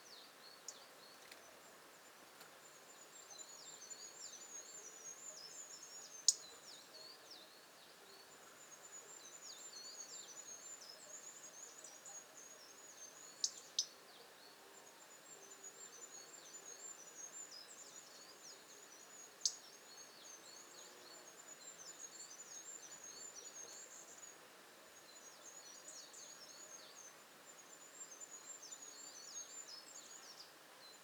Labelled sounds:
European Robin (Erithacus rubecula)
- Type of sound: call